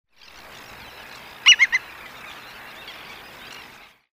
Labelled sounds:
Willet (Tringa semipalmata)
- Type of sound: flight call
- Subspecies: inornata
- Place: J Street Marina, Chula Vista, San Diego Co, California, United States
- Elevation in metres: 0
- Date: 2019-07-08 06:12
- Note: called at takeoff